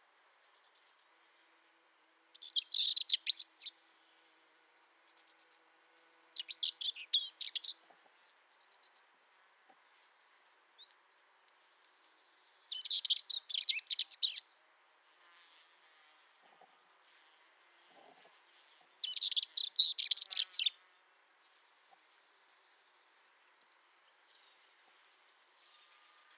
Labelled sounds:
Moltoni's Warbler (Curruca subalpina)